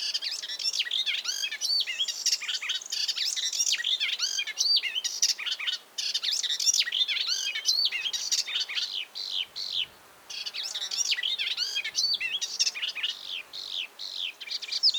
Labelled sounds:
Melodious Warbler (Hippolais polyglotta)
- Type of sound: song